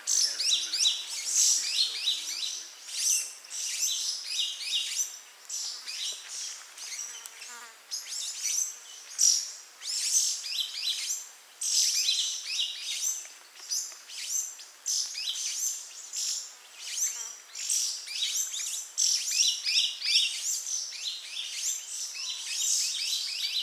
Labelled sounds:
Yellow-green Grosbeak (Caryothraustes canadensis)
- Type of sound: call